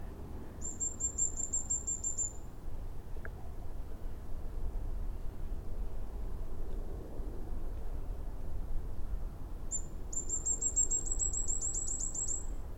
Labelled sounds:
Common Firecrest (Regulus ignicapilla)
- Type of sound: song
- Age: adult
- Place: Monte Circeo, Italy
- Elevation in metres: 380
- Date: 2023-03-25 09:30